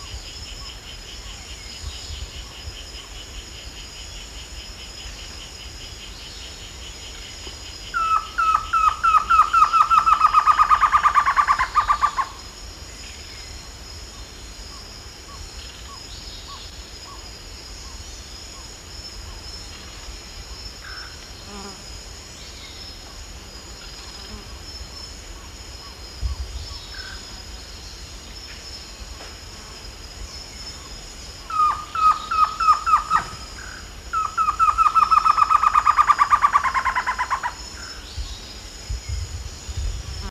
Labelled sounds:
White-tailed Trogon (Trogon chionurus)
- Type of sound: song